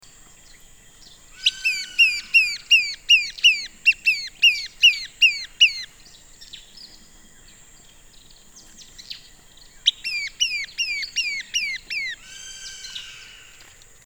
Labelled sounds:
Amazonian Inezia (Inezia subflava)
- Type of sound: song
- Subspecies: obscura
- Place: Mitu, Vaupes, Colombia
- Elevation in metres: 190
- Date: 2011-06-08 17:20
- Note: song from one bird (the male?) in response to playback. From flooded scrub at the edge of white sand forest